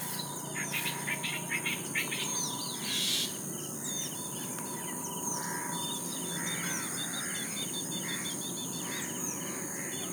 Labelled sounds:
Clamorous Reed Warbler (Acrocephalus stentoreus)
- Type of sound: song